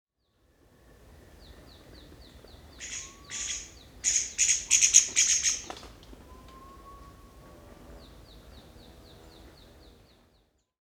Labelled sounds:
Rufous Sibia (Heterophasia capistrata)
- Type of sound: call
- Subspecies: nigriceps
- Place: Shivapuri National Park, Kathmandu, Bagmati Province, Nepal
- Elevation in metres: 2400
- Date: 2023-03-13 17:00